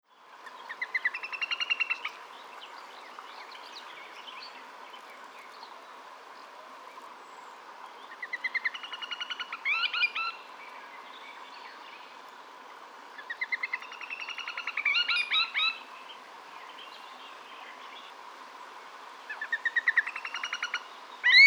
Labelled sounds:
Little Grebe (Tachybaptus ruficollis)
- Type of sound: alarm call
- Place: Paradissjön, Skövde, Västergötland, Sweden
- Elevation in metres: 130
- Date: 2018-06-12 14:47